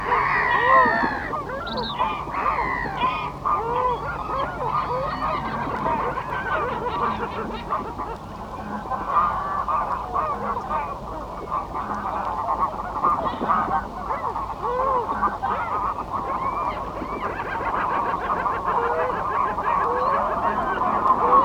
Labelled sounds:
Caspian Gull (Larus cachinnans)
- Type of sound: call, nocturnal flight call, song
- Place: Arrondissement de Sarrebourg-Château-Salins (near Tarquimpol), Moselle, Grand Est, France
- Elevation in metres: 220
- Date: 2023-02-12 07:00